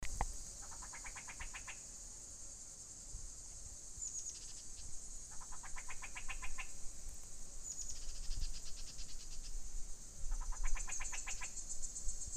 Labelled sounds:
Elegant Trogon (Trogon elegans)
- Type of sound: alarm call
- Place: Pena Blanca Canyon, Santa Cruz County, Arizona, United States
- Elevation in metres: 1200
- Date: 2016-09-17 09:30